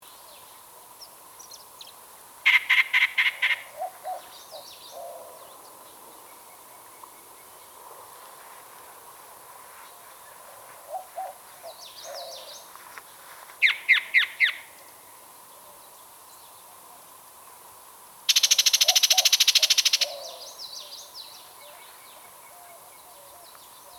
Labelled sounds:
Yellow-breasted Chat (Icteria virens)
- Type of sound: song
- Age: adult
- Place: Winterhaven, Imperial County, California, United States
- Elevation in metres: 50
- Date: 2021-05-02 06:30
- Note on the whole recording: About 10m away in stand of large cottonwoods